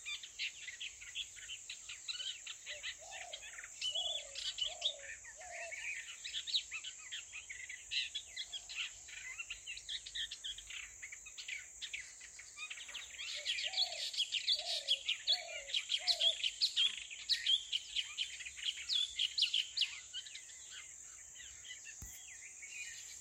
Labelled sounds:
Thick-billed Warbler (Arundinax aedon)